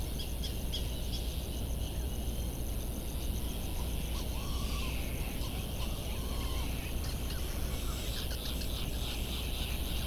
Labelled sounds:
Bonin Petrel (Pterodroma hypoleuca)